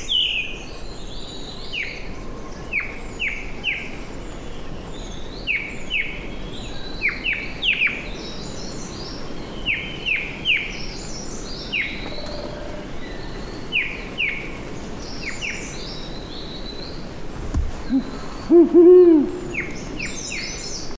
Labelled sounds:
Brown Wood Owl (Strix leptogrammica)
- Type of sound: call